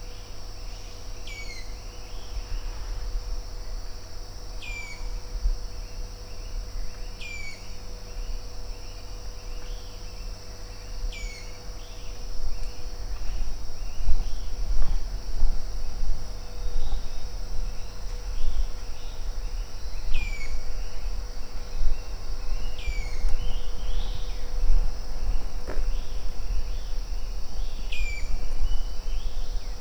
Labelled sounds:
Tawny-winged Woodcreeper (Dendrocincla anabatina)
- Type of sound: call